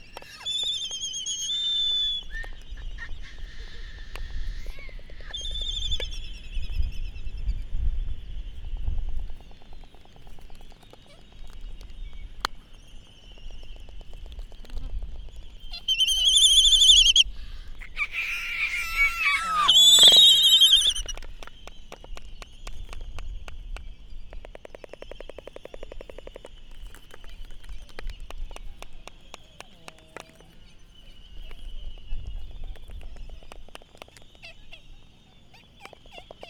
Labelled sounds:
Laysan Albatross (Phoebastria immutabilis)
- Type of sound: call